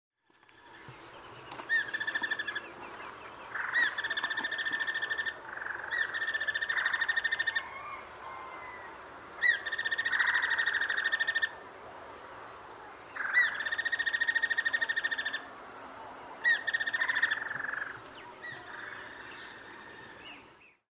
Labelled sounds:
Northern White-fringed Antwren (Formicivora intermedia)
- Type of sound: call
- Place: Ecoparque Los Besotes, Valledupar, Cesar, Colombia
- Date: 2021-11-13 06:30